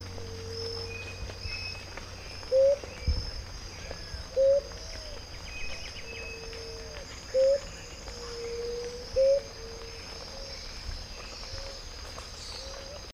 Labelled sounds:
Blue Ground Dove (Claravis pretiosa)
- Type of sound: call
- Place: Reserva Ecológica de Guapiaçu, Cachoeiras de Macacu, Rio de Janeiro, Brazil
- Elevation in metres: 30
- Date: 2012-11-25 10:31